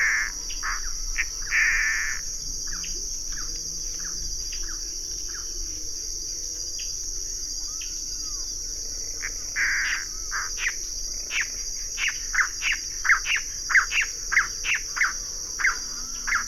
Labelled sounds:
Mato Grosso Antbird (Cercomacra melanaria)
- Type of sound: song